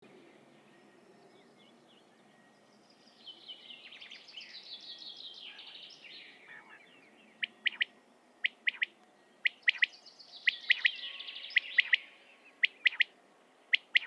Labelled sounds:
Common Quail (Coturnix coturnix)
- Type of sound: song
- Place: Lesches-en-Diois, Drome, Rhone-Alpes, France
- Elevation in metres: 950
- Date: 2013-05-11 05:00